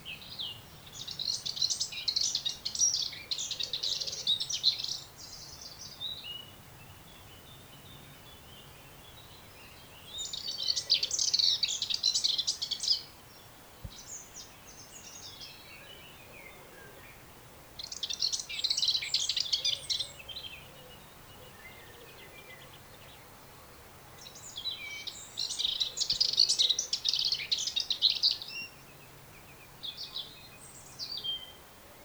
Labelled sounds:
Eastern Subalpine Warbler (Curruca cantillans)
- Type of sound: song